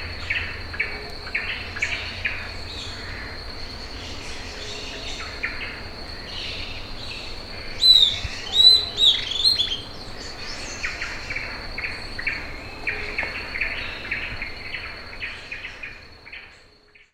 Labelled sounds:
Southern Antpipit (Corythopis delalandi)